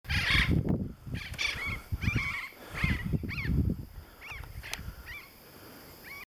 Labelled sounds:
Yellow-eared Parrot (Ognorhynchus icterotis)
- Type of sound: song
- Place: Vereda Las Cumbres, PNN Tatamà, Apía, Risaralda, Colombia
- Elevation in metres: 2200
- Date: 2013-04-10 04:00